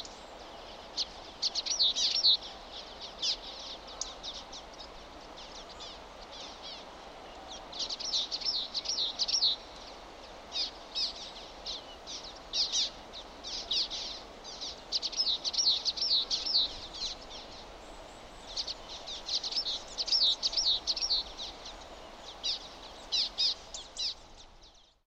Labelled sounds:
Common Waxbill (Estrilda astrild)